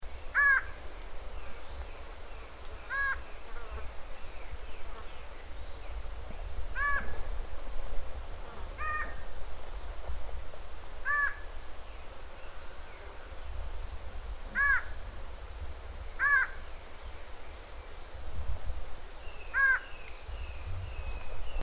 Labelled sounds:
Variable Antshrike (Thamnophilus caerulescens)
- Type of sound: song
- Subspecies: caerulescens
- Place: Forestal Belga (Cruce Caballero), San Pedro, Misiones, Argentina
- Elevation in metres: 420
- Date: 2019-10-13 10:00
- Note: BLL522-01 "AVES ARGENTINAS/AOP Inventario Fauna"